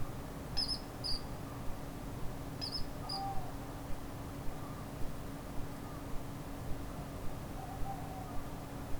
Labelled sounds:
Eurasian Coot (Fulica atra)
- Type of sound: nocturnal flight call
- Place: Hérouville-Saint-Clair, Calvados, Normandie, France
- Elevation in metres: 20
- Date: 2020-04-12 00:30
- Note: Bonjour. Poule d'eau ? Foulque ? Jacques